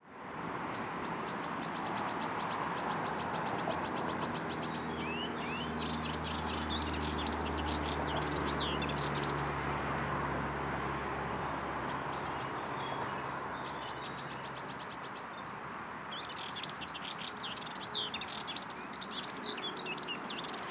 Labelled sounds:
Melodious Warbler (Hippolais polyglotta)
- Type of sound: song
- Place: Asse, Vlaams-Brabant, Vlaanderen, Belgium
- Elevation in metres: 40
- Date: 2020-06-01 07:00
- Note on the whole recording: Could this be a Melodious Warbler (Hippolais polyglotta) ? Editing: +5 db